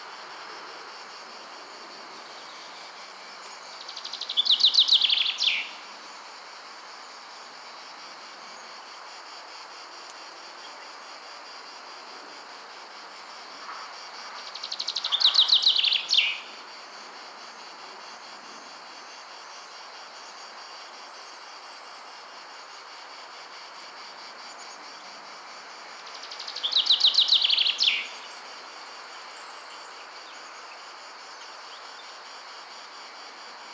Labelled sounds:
Common Chaffinch (Fringilla coelebs)
- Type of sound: song